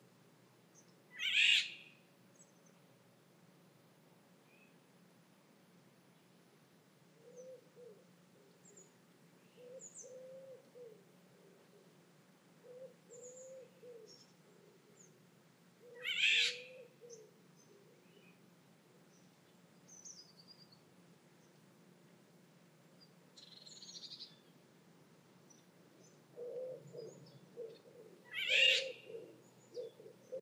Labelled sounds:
Eurasian Golden Oriole (Oriolus oriolus)
- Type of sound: call
- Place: Oder-Spree (near Storkow (Mark)), Brandenburg, Germany
- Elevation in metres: 40
- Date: 2021-07-30 07:13